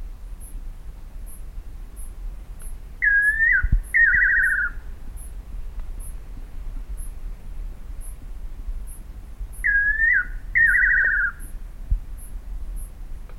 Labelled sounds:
Black-shouldered Nightjar (Caprimulgus nigriscapularis)
- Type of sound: song